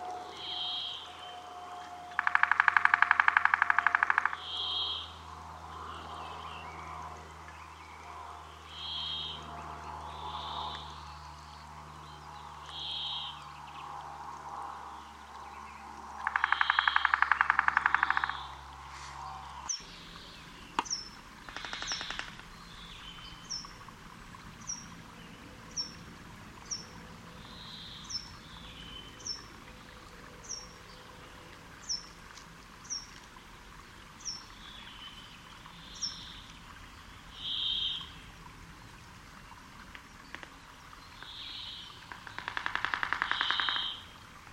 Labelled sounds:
Eurasian Three-toed Woodpecker (Picoides tridactylus)
- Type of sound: drumming